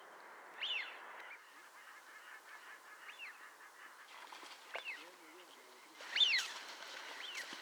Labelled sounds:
Eurasian Wigeon (Mareca penelope)
- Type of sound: call
- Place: Fort-Mahon-Plage, Somme, Hauts-de-France, France
- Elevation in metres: 0
- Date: 2018-12-28 09:00